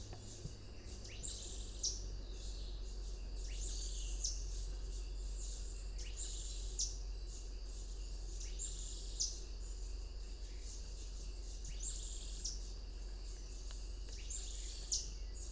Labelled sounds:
Spot-crowned Euphonia (Euphonia imitans)
- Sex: female
- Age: adult
- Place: Asociación Ambiental Finca Cántaros, Costa Rica
- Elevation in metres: 1200
- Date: 2022-04-29 08:30